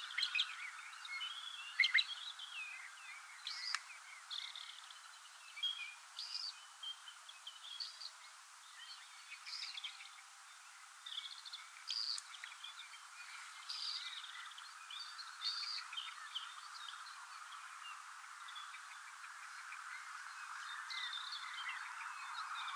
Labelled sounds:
Great Grey Shrike (Lanius excubitor)